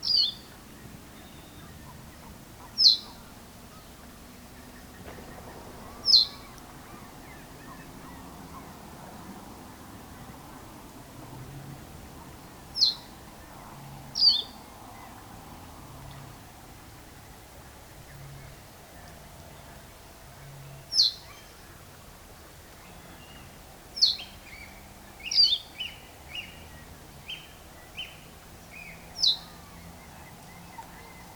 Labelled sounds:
Common Reed Bunting (Emberiza schoeniclus)